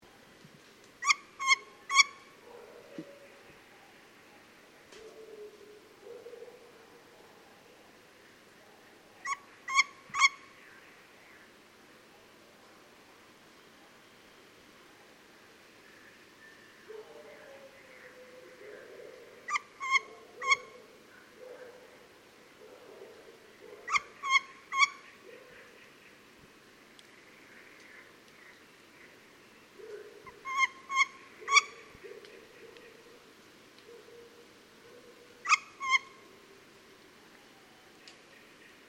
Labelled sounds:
Tawny Owl (Strix aluco)
- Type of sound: call
- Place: Bialowieza, Poland
- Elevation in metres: 170
- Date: 2012-05-21 00:00